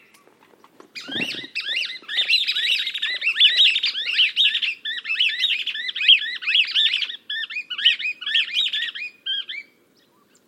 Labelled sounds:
Chapada Flycatcher (Guyramemua affine)
- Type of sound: song
- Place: São Domingos, Goiás, Brazil
- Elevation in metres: 850
- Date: 2017-03-27 07:30